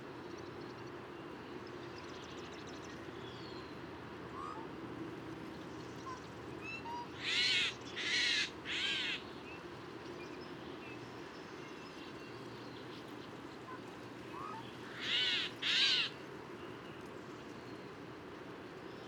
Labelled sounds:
Yellow-headed Blackbird (Xanthocephalus xanthocephalus)